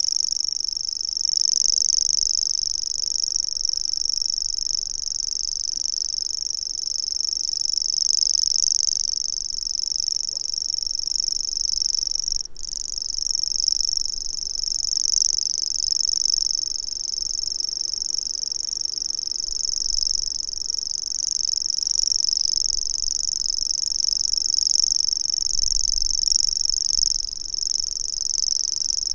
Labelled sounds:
Common Grasshopper Warbler (Locustella naevia)
- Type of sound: song